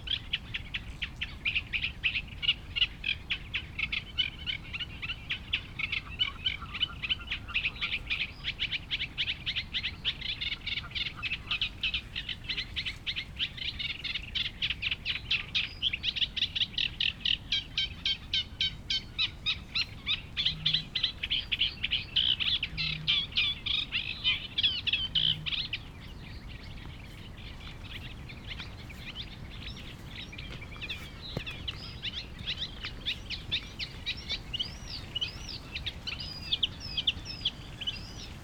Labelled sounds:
Eurasian Reed Warbler (Acrocephalus scirpaceus)
- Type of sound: song